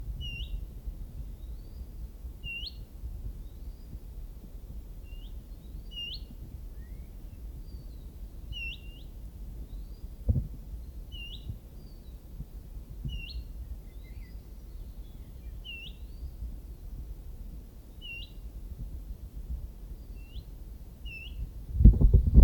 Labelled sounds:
Willow Warbler (Phylloscopus trochilus)
- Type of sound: call
- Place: Nordvik, Bergen, Vestland, Norway
- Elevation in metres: 50
- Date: 2021-06-25 09:00